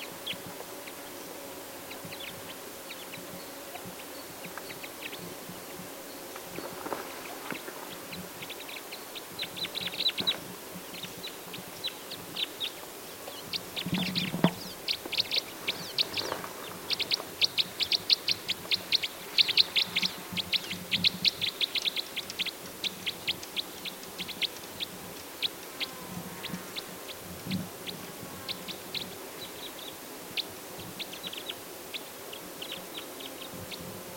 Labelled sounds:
Red Crossbill (Loxia curvirostra)
- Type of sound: flight call